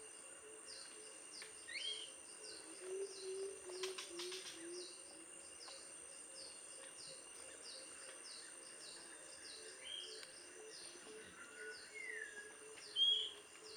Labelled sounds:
White-tailed Alethe (Alethe diademata)